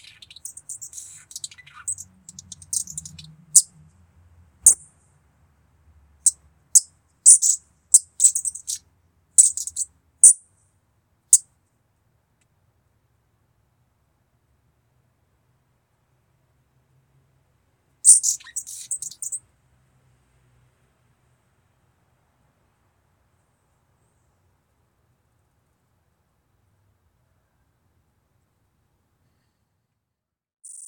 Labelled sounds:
Sparkling Violetear (Colibri coruscans)
- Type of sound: song